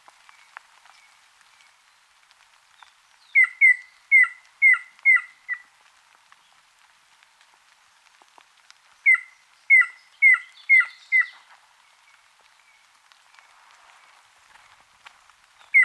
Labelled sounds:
Cajamarca Antpitta (Grallaria cajamarcae)
- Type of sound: song